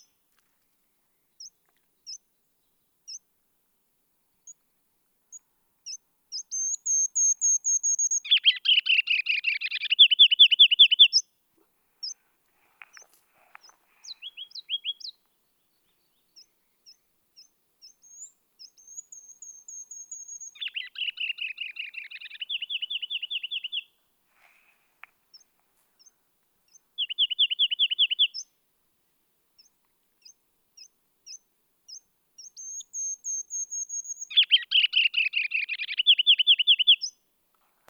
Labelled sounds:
Ruby-crowned Kinglet (Corthylio calendula)